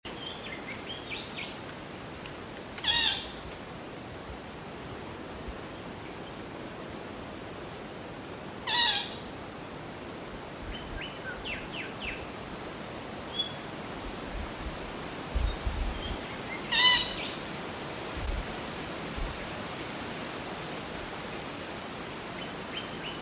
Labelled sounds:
Western Parotia (Parotia sefilata)
- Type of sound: call
- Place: Arfak Mountains, Vogelkop, Papua, Indonesia
- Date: 2002-06-22 11:00
- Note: Immature Male. date is approximate. within a few days of date shown